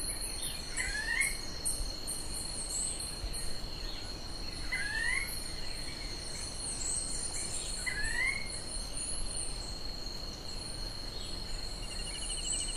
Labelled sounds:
Ruddy Foliage-gleaner (Clibanornis rubiginosus)
- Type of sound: call